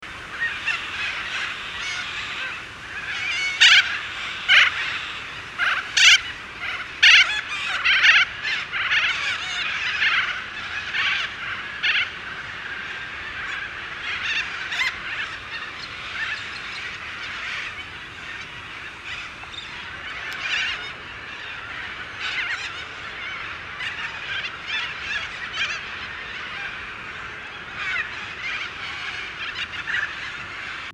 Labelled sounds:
Long-billed Corella (Cacatua tenuirostris)
- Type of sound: call
- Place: Echuca Regional Park, Echuca, Victoria, Australia
- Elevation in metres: 100
- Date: 2016-01-12 20:40
- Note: calls from a flock of at least 50 birds flying around a lake with tall trees ringing it